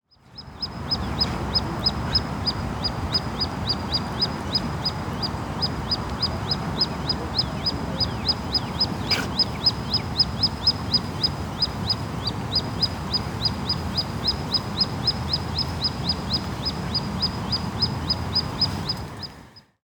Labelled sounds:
Pied-billed Grebe (Podilymbus podiceps)
- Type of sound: begging call
- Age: juvenile
- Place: Memorial Park, Harris County, Texas, United States
- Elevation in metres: 20
- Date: 2023-05-01 14:03
- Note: Juvenile begging for food near adult grebe